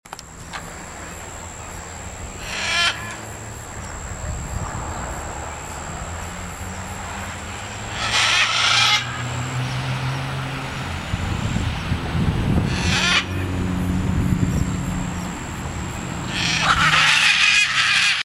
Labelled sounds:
Blue-and-yellow Macaw (Ara ararauna)
- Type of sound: song
- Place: Catalão, Goias State, Brazil
- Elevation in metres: 850
- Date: 2009-05-29 10:30